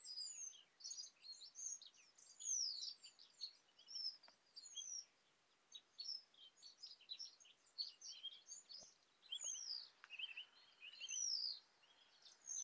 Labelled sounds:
Chinese Penduline Tit (Remiz consobrinus)
- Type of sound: song